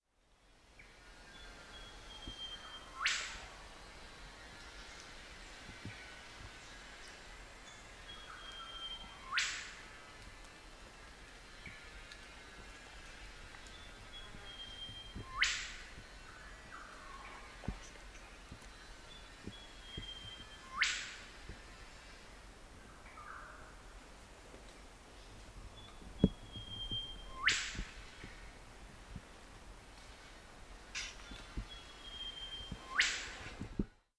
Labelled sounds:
Painted Quail-thrush (Cinclosoma ajax)
- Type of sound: call, song
- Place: Central Province, Papua New Guinea
- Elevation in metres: 750
- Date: 2017-08-01 13:30
- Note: One calling quite close to track in response to playback. Not seen. Probably two birds present